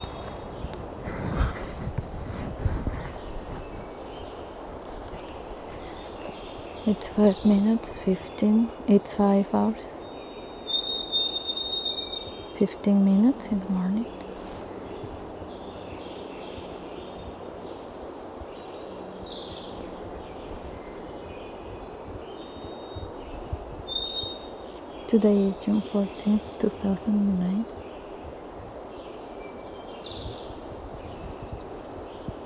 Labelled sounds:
White-throated Sparrow (Zonotrichia albicollis)
- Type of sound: song
- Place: Tumbler Ridge, Canada
- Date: 2016-06-14 05:15
- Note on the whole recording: Song type: Hdescending. Stroph Type: Doublet